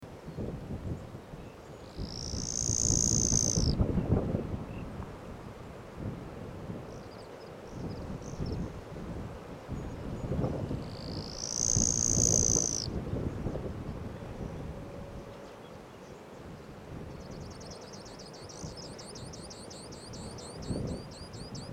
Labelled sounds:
Bay-capped Wren-Spinetail (Spartonoica maluroides)
- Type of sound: song
- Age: adult
- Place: Trilha do Talha-Mar, PARNA Lagoa do Peixe, Tavares, Rio Grande do Sul, Brazil
- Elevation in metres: 0
- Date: 2019-11-21 07:00